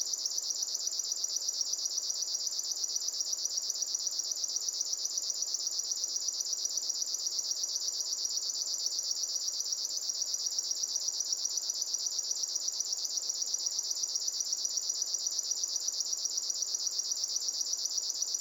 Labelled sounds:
River Warbler (Locustella fluviatilis)
- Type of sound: song